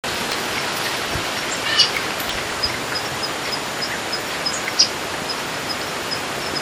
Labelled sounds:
Red Tanager (Piranga flava)
- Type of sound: song
- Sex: male
- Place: Setor Samambaia, mata seca, perto da UFG-Agronomia, Goiânia-Goiás, Brazil
- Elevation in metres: 750
- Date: 2018-06-08 9:25